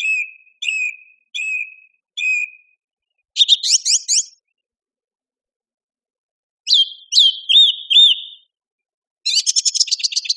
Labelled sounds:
Song Thrush (Turdus philomelos)
- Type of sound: song